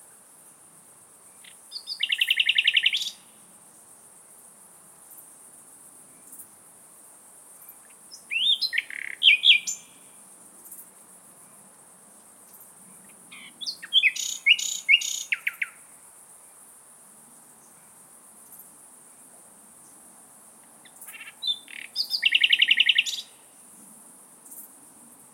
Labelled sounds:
Common Nightingale (Luscinia megarhynchos)
- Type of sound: song